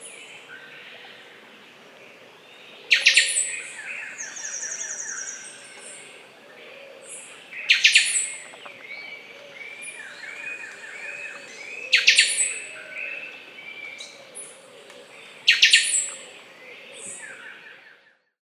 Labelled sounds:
Buffy-fronted Seedeater (Sporophila frontalis)
- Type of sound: song